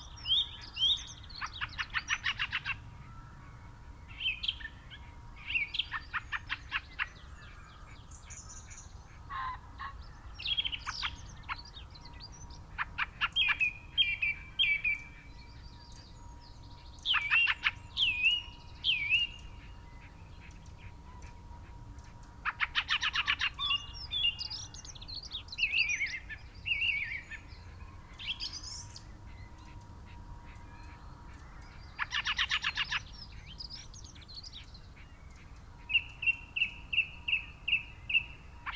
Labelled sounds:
Fieldfare (Turdus pilaris)